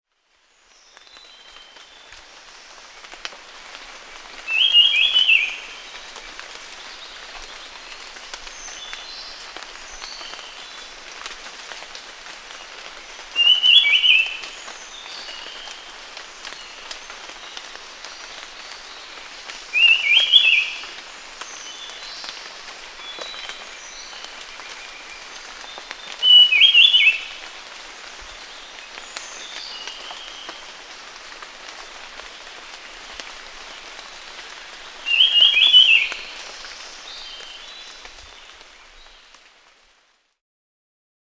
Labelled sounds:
Rufous-throated Fulvetta (Schoeniparus rufogularis)
- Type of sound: song
- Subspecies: stevensi
- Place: Cuc Phuong, Vietnam
- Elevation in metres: 200